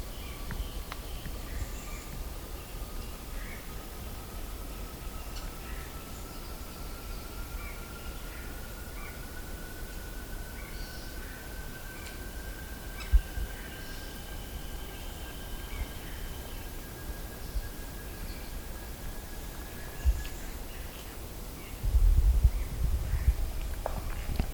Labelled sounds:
Cryptic Antthrush (Chamaeza meruloides)
- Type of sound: song